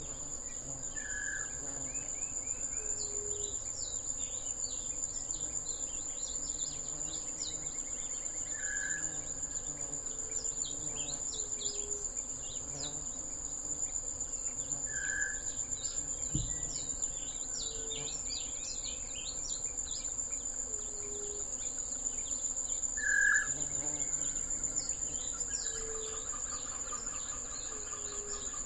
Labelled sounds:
Lesser Ground Cuckoo (Morococcyx erythropygus)
- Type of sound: call
- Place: San Pedro La Junta, Puebla, Mexico
- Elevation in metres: 1100
- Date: 2016-07-14 17:30